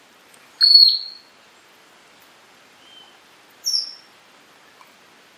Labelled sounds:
Rufous Casiornis (Casiornis rufus)
- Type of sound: song
- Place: Santa Rita do Novo Destino, Goiás, Chácara Jayrson, Brazil
- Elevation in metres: 500
- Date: 2019-06-14 11:06